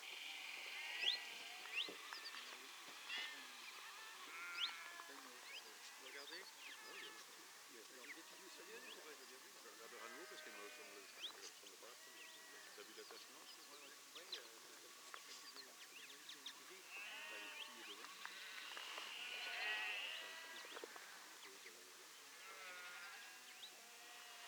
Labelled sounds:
Mongolian Finch (Bucanetes mongolicus)
- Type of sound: flight call
- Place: Chandmani, Khovd, Mongolia
- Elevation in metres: 3400
- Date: 2022-08-28 10:00